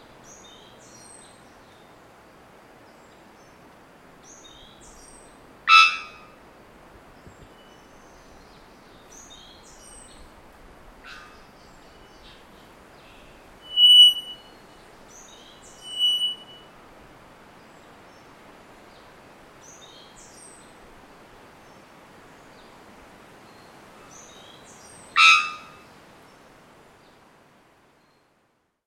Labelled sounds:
Three-wattled Bellbird (Procnias tricarunculatus)
- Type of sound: song